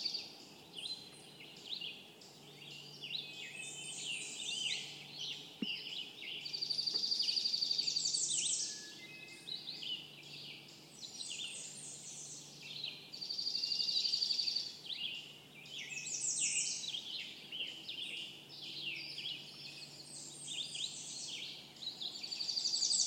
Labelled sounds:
Dark-eyed Junco (Junco hyemalis)
- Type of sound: song